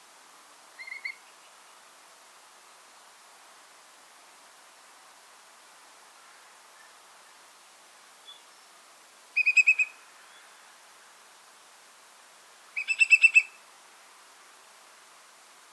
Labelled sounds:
Eurasian Whimbrel (Numenius phaeopus)
- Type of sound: flight call
- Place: Abcoude, De Ronde Venen, Utrecht, Netherlands
- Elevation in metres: 0
- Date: 2020-04-24 04:30